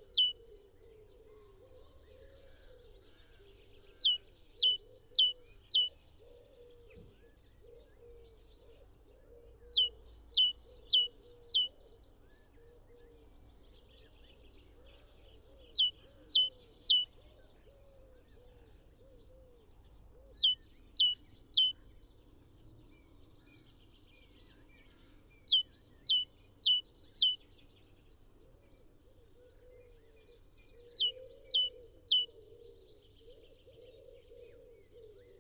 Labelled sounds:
Great Tit (Parus major)
- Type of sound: song